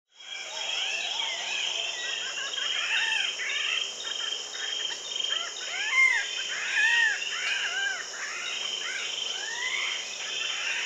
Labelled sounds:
Raffles's Malkoha (Rhinortha chlorophaea)
- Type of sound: song
- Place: Kawag Danum, Sabah, Borneo, Malaysia
- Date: 2017-02-16 09:30